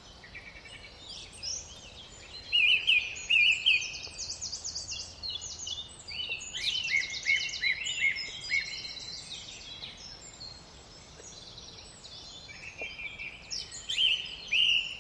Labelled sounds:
Song Thrush (Turdus philomelos)
- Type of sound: song